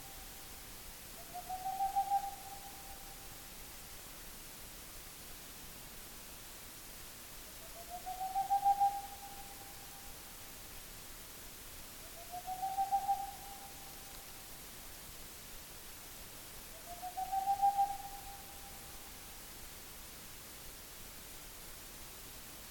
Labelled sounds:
Boreal Owl (Aegolius funereus)
- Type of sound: song